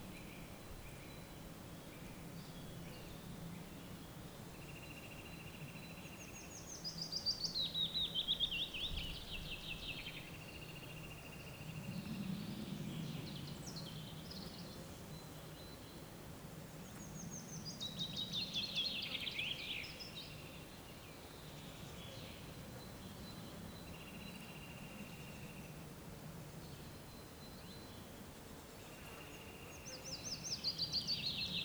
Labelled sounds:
Willow Warbler (Phylloscopus trochilus)
- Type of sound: song